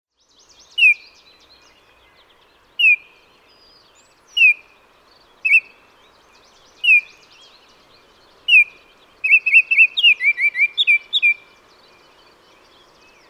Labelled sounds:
Baltimore Oriole (Icterus galbula)
- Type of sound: call, song
- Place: Sunlight Road, Greenbrier Co., West Virginia, United States
- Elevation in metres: 660
- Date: 2010-05-04 16:30